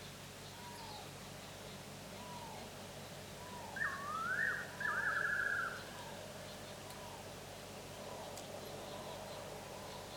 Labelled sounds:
Fiery-necked Nightjar (Caprimulgus pectoralis)
- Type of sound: call